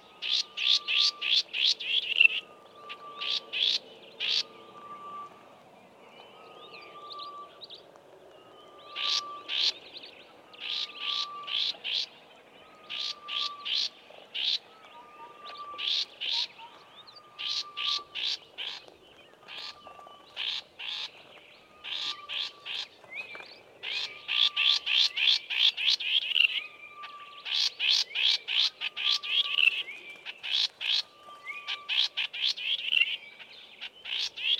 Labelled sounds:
Cape Batis (Batis capensis)
- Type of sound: song